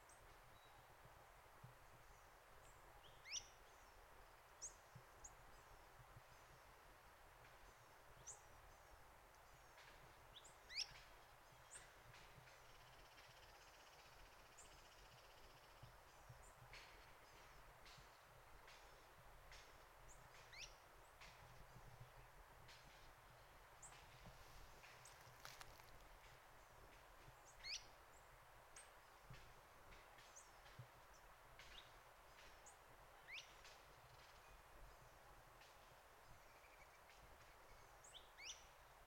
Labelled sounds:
Nutting's Flycatcher (Myiarchus nuttingi)
- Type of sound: call